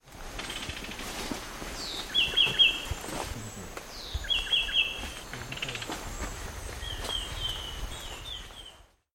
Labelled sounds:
White-breasted Wood Wren (Henicorhina leucosticta)
- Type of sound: song
- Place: Rio Grande forest reserve, Bolívar, Venezuela
- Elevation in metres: 160
- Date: 2007-03-20 00:00